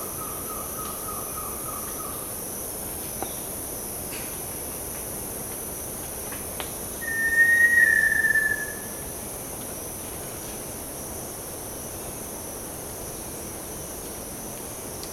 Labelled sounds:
Little Tinamou (Crypturellus soui)
- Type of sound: song